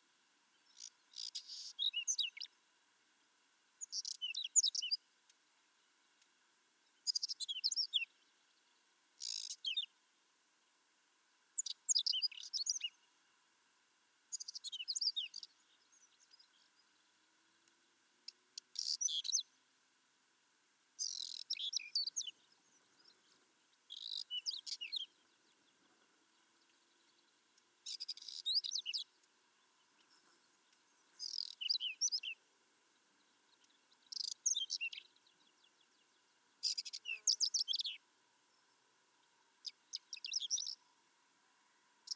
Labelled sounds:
Whinchat (Saxicola rubetra)
- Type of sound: song